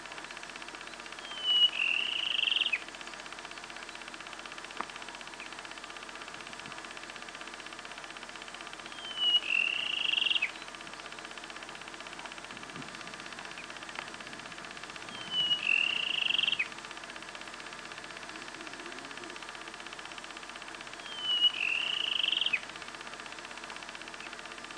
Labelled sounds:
African Rock Pipit (Anthus crenatus)
- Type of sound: song
- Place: Tussen Riviere NR, Bethulie, Free State, South Africa
- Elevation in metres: 1400
- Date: 2006-10-19 09:00